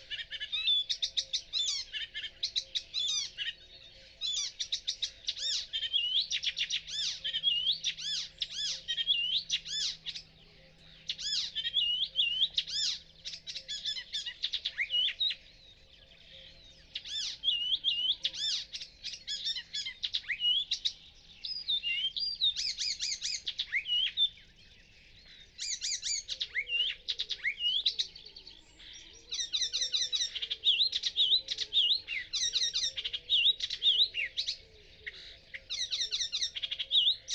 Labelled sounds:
Icterine Warbler (Hippolais icterina)
- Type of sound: song